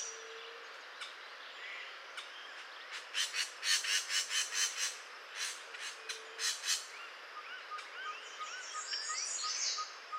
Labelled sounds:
Red-throated Ant Tanager (Habia fuscicauda)